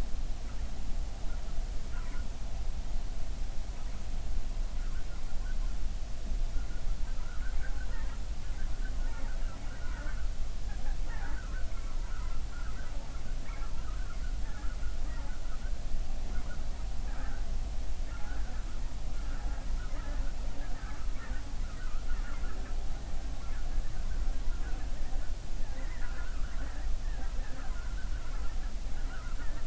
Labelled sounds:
Greater White-fronted Goose (Anser albifrons)
- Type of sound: nocturnal flight call